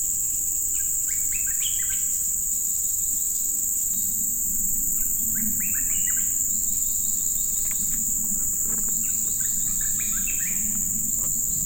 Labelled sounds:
Olive-winged Bulbul (Pycnonotus plumosus)
- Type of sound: song
- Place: Klias Forest Reserve, Beaufort, Sabah, Malaysia
- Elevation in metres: 20
- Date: 2019-05-10 09:30